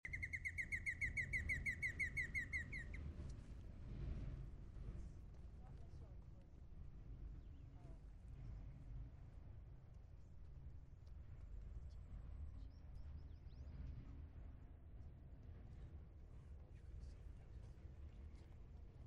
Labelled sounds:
Giant Antshrike (Batara cinerea)
- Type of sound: song
- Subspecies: excubitor
- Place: West of Comarapa, Santa Cruz dept., Bolivia
- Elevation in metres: 2200
- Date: 2016-09-09 07:30
- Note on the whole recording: Male beside the road (hence the traffic noise) just west of the town, in low dry scrub and which approached very closely in response to playback